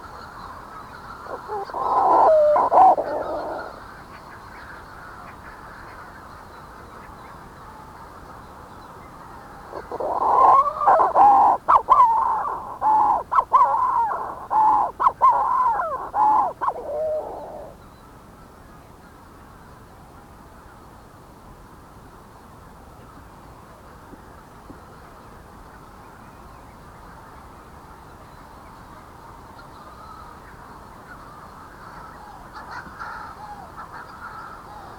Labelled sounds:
Manx Shearwater (Puffinus puffinus)